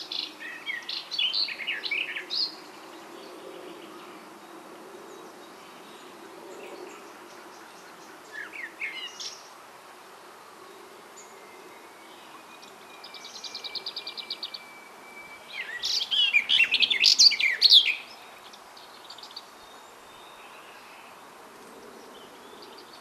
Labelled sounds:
Garden Warbler (Sylvia borin)
- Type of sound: song